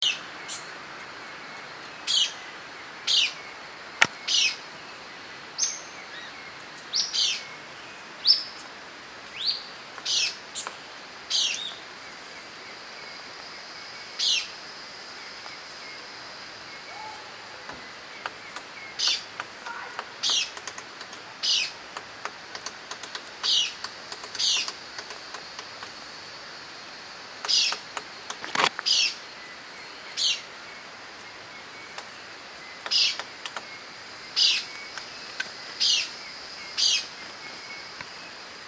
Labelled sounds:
Black-capped Foliage-gleaner (Philydor atricapillus)
- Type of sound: song
- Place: Parque Nacional de Aparados da Serra, Brazil
- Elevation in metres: 200
- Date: 2016-11-05 07:00